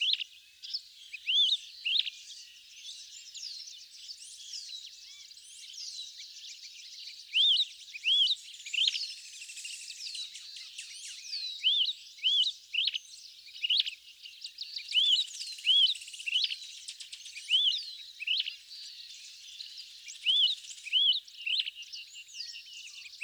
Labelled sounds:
Pileated Flycatcher (Xenotriccus mexicanus)
- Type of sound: dawn song